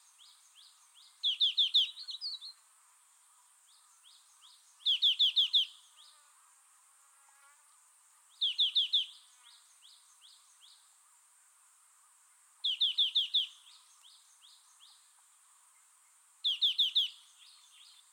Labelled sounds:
Chestnut-vented Nuthatch (Sitta nagaensis)
- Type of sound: call
- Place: Doi Lang, Fang District, Chiang Mai, Thailand
- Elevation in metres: 1600
- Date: 2020-02-26 10:30